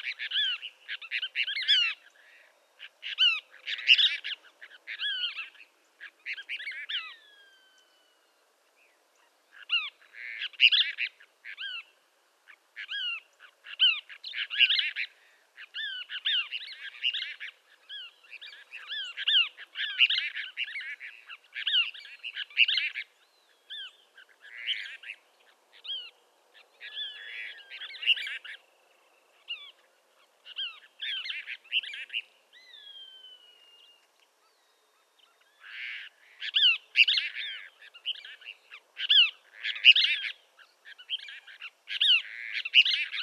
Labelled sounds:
Cassin's Kingbird (Tyrannus vociferans)